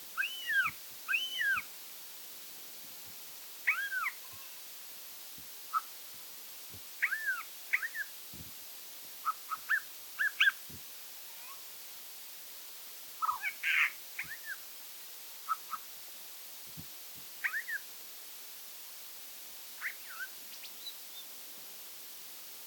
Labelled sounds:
Siberian Jay (Perisoreus infaustus)
- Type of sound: call, imitation
- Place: Lillberget-Stensjön, Arbrå, Hälsingland, Sweden
- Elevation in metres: 340
- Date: 2019-09-08 15:00
- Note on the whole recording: Recorded: Feeding site a the end of a forest road, next to a felling and a dense forest of Norway spruce. Two Siberian Jays fly between feeding site and the edge of the spruce forest calling. Sound classification and rendering: NatureGuides, 2020, Birds of Western Palearctic, AppStore Recording equipment: Zoom SGH-6 shotgun capsule, Zoom H5 Recorder